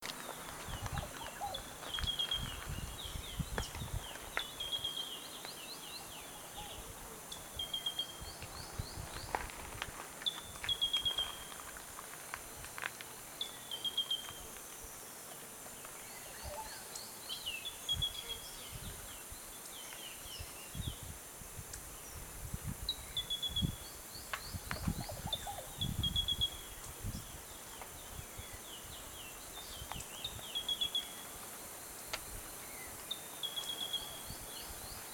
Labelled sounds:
Grey-breasted Crake (Laterallus exilis)
- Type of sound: song
- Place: Amatique Bay Resort & Marina, Izabal, Guatemala
- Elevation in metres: 10
- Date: 2015-07-19 08:30